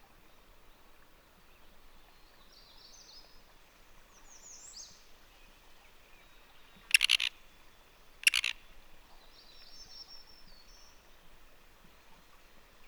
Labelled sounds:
Black-backed Woodpecker (Picoides arcticus)
- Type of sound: call